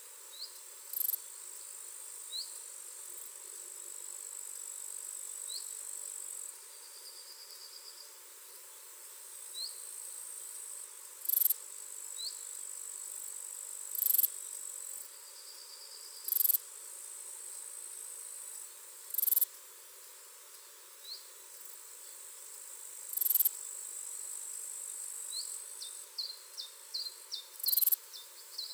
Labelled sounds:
Common Chiffchaff (Phylloscopus collybita)